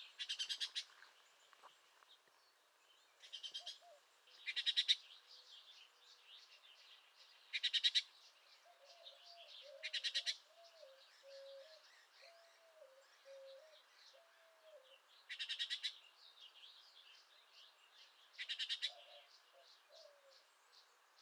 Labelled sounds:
Bullock's Oriole (Icterus bullockii)
- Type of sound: begging call